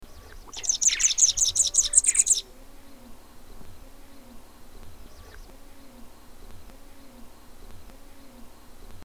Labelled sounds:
Greater Yellow Finch (Sicalis auriventris)
- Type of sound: song
- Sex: male
- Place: Cerro Curamalal (Serranías de Ventania), Pdo. Saavedra, Pcia. Buenos Aires, Argentina
- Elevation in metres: 950
- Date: 2015-11-30 10:00
- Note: Sicalis holmbergi: Fig3Ah BLL 483-05. Song (incomplete). Lopez-Lanus (2017) A new species of Yellow-Finch (Thraupidae: Sicalis) from